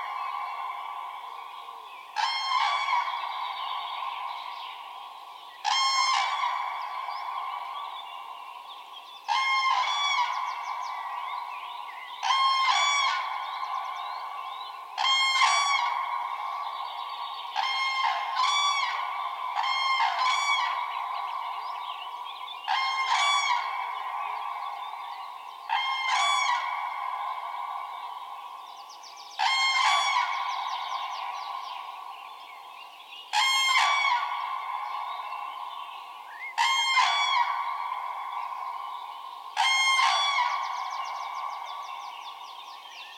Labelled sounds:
Common Crane (Grus grus)
- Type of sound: song